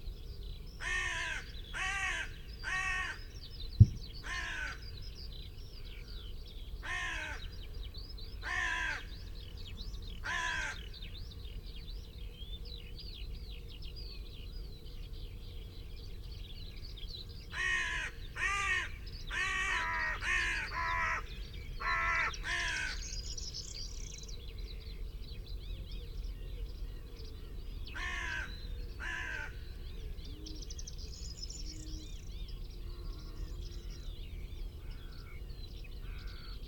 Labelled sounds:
Carrion Crow (Corvus corone)